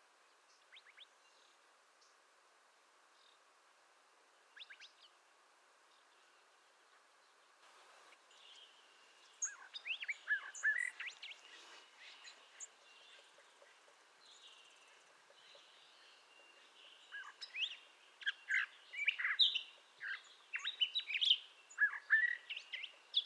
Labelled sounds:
Curve-billed Thrasher (Toxostoma curvirostre)
- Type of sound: song